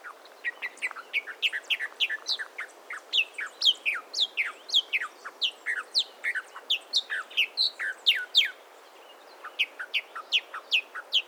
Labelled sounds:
Bahama Mockingbird (Mimus gundlachii)
- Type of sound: song